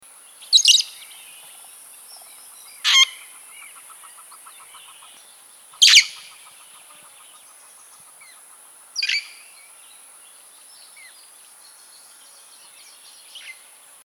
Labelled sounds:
Red-fronted Parrot (Poicephalus gulielmi)
- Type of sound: flight call
- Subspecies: massaicus
- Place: Arusha National Park, big clearing above Fig Tree, Arusha Region, Tanzania
- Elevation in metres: 2000
- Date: 2017-11-10 07:19